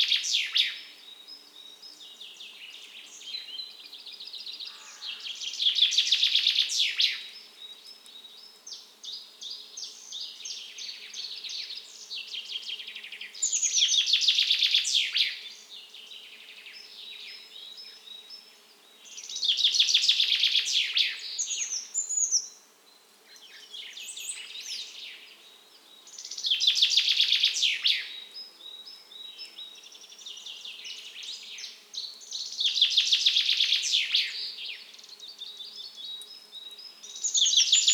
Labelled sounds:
Common Chaffinch (Fringilla coelebs)
- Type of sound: song